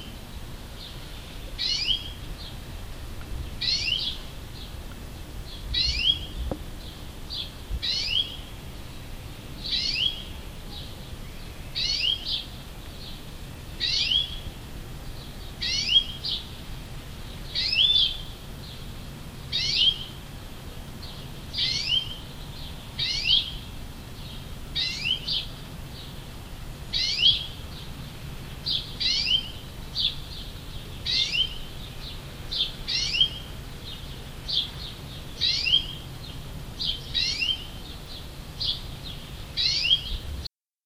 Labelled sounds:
European Greenfinch (Chloris chloris)
- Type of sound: alarm call